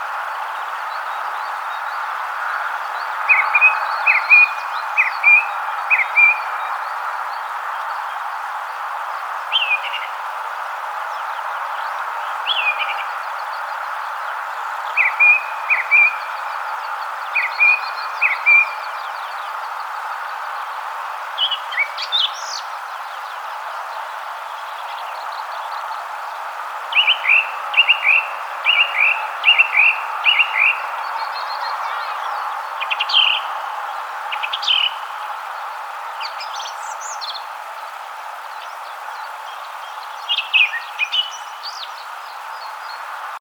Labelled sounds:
Song Thrush (Turdus philomelos)
- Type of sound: song